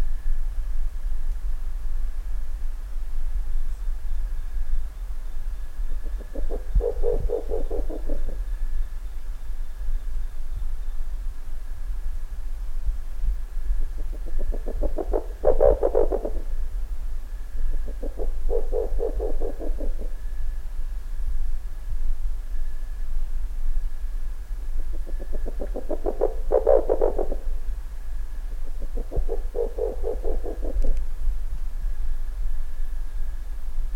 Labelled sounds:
Rusty-barred Owl (Strix hylophila)